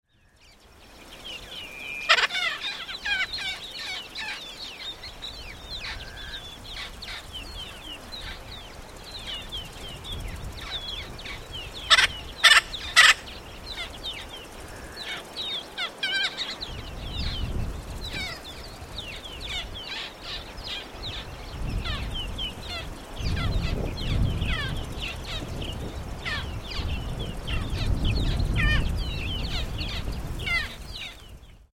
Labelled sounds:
Stresemann's Bushcrow (Zavattariornis stresemanni)
- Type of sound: call
- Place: Soda Plain, Ethiopia
- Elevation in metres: 1500
- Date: 2013-04-22 13:00